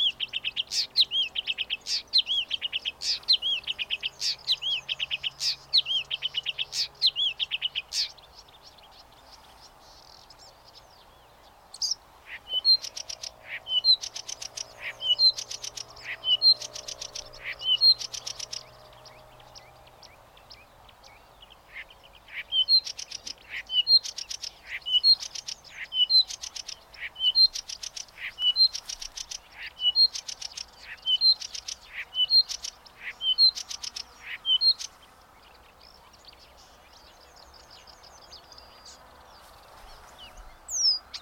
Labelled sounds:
Blyth's Reed Warbler (Acrocephalus dumetorum)
- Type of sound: song